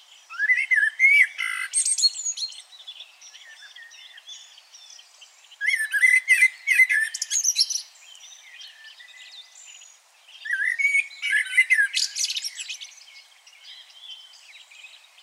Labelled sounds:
Common Blackbird (Turdus merula)
- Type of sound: song